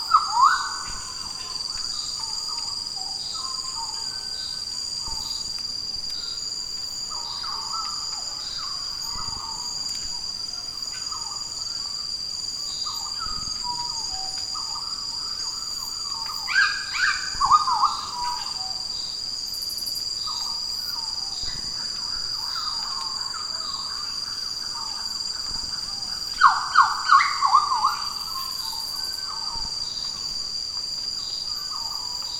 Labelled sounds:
Hooded Butcherbird (Cracticus cassicus)
- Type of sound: call